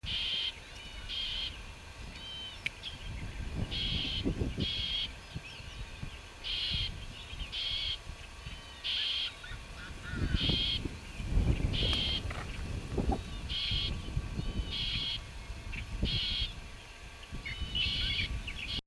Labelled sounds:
Chinese Grassbird (Graminicola striatus)
- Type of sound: call, scolding calls
- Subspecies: sinicus
- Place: China Tai Mo Shan, Hong Kong, China
- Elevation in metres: 800
- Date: 2009-05-30 06:30